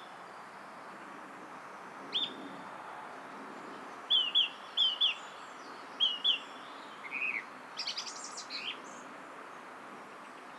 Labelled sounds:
Song Thrush (Turdus philomelos)
- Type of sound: song